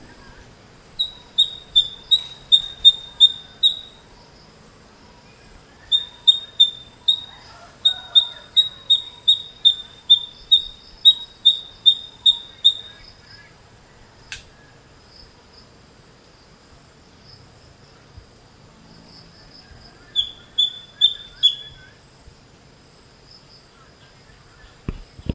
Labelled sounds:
Greater Racket-tailed Drongo (Dicrurus paradiseus)
- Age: adult
- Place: Tambon Suan Luang, Amphoe Amphawa, Chang Wat Samut Songkhram, Thailand
- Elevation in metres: 0
- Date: 2022-04-29 18:00